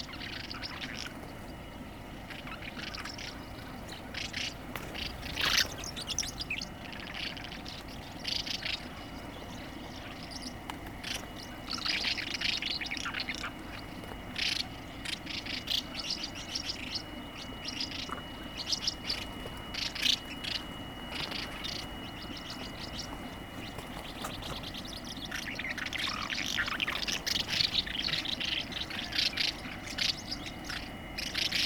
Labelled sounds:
Siberian House Martin (Delichon lagopodum)